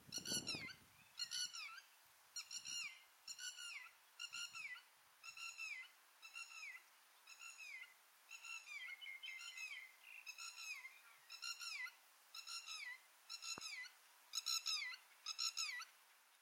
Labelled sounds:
Red-wattled Lapwing (Vanellus indicus)
- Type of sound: call